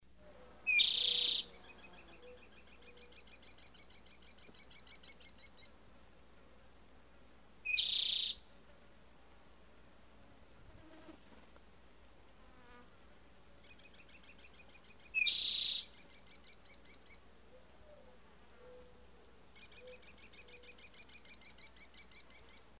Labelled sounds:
Spotted Towhee (Pipilo maculatus)
- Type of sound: song
- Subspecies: falcinellus
- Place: Haiwee Creek, Inyo County, United States
- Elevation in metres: 1450
- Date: 2000-06-15 15:00
- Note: vocal type close to coastal/Pacific